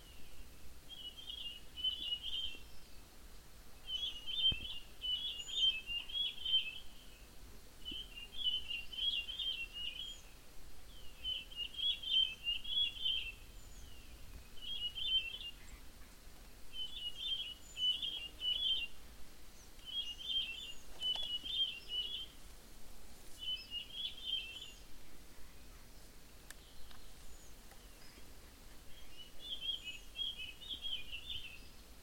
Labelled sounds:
Archer's Ground Robin (Cossypha archeri)
- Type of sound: song